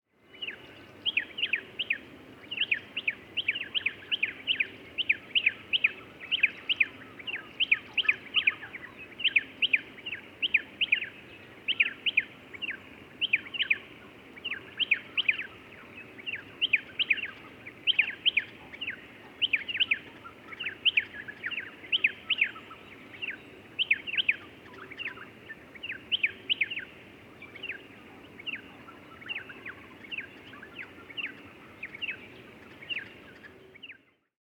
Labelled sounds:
Striated Pardalote (Pardalotus striatus)
- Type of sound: song
- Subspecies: striatus
- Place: Lune River, Huon Valley Council, Tasmania, Australia
- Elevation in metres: 50
- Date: 2020-11-18 09:30